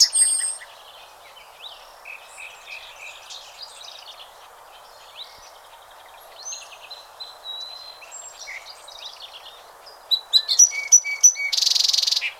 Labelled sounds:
Song Sparrow (Melospiza melodia)
- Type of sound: song